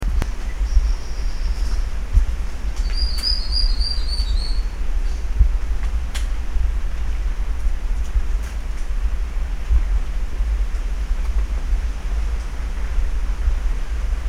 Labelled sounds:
White-bibbed Antbird (Myrmoderus loricatus)
- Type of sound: song
- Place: Rio Piracicaba, Rio Piracicaba, Minas Gerais, Brazil
- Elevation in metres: 650
- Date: 2015-05-02 09:00